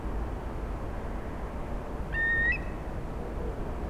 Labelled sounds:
Eurasian Curlew (Numenius arquata)
- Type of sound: nocturnal flight call
- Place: Arrondissement de Meaux (near Mouroux), Seine-et-Marne, Île-de-France, France
- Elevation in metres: 110
- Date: 2024-01-29 00:43